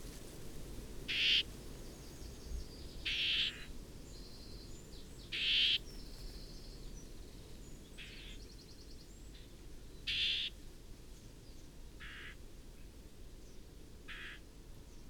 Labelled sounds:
Common Whitethroat (Curruca communis)
- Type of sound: call